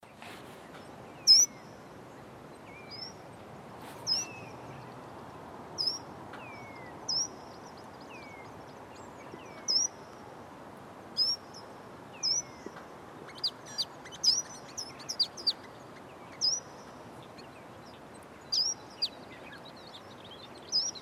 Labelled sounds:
Malachite Sunbird (Nectarinia famosa)
- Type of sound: song
- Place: Grahamstown, Western District, Eastern Cape, South Africa
- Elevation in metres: 650
- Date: 2017-12-31 09:30
- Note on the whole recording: Birds heard calling from a valley surrounded by mountainsides in fynbos type vegetation in the early morning in summer